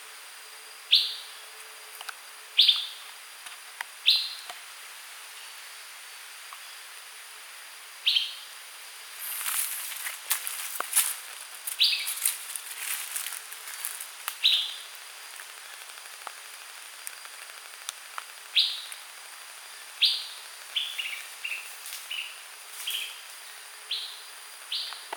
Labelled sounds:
Cream-vented Bulbul (Pycnonotus simplex)